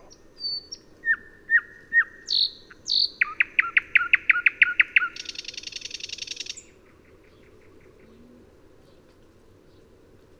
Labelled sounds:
Thrush Nightingale (Luscinia luscinia)
- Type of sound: song